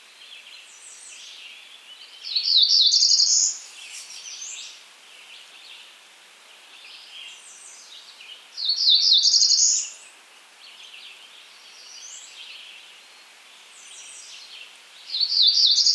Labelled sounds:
Cerulean Warbler (Setophaga cerulea)
- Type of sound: song